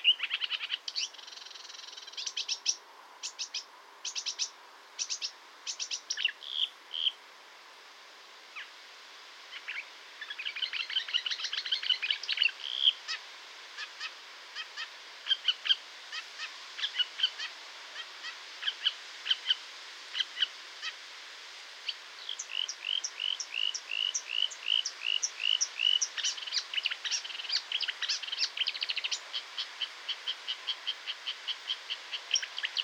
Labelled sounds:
Marsh Warbler (Acrocephalus palustris)
- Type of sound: imitation